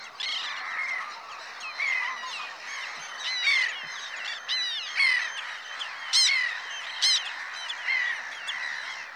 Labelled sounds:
Black Tern (Chlidonias niger)
- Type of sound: call
- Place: Asköviken, Västerås, Sweden
- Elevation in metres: 0
- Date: 2015-06-13 04:43
- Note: Calls from a small group of terns flying around in a large gull colony